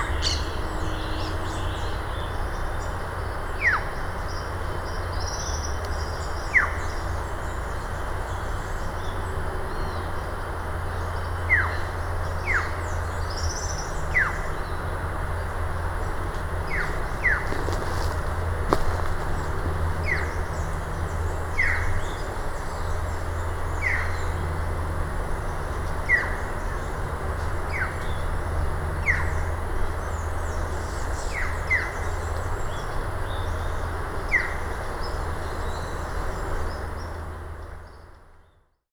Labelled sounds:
Black-chested Jay (Cyanocorax affinis)
- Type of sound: call